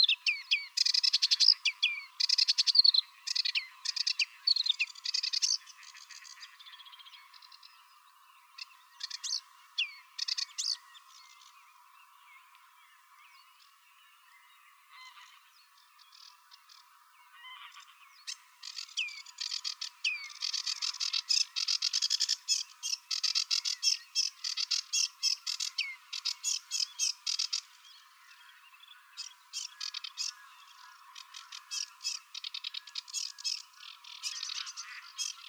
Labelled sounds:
Sedge Warbler (Acrocephalus schoenobaenus)
- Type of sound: song